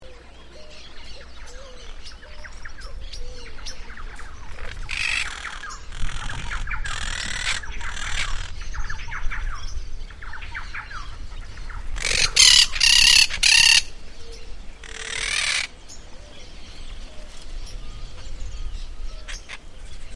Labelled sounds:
Monk Parakeet (Myiopsitta monachus)
- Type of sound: song
- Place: Pantanal Wildlife Center, MT, Brazil
- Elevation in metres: 110
- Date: 2011-08-31 06:03
- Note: Same birds as in XC123453. Birds in nest in tree right by lodge swimming pool